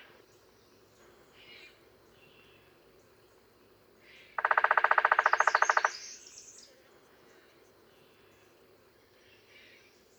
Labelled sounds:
Downy Woodpecker (Dryobates pubescens)
- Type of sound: drumming